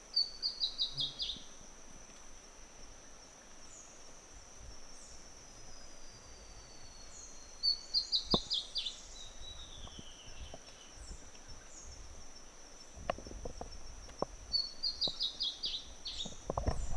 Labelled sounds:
Bertoni's Antbird (Drymophila rubricollis)
- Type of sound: song